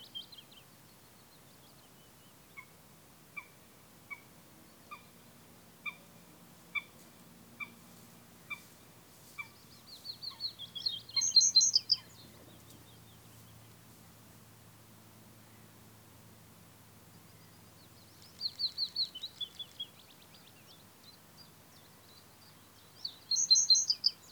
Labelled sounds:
Common Reed Bunting (Emberiza schoeniclus)
- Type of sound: song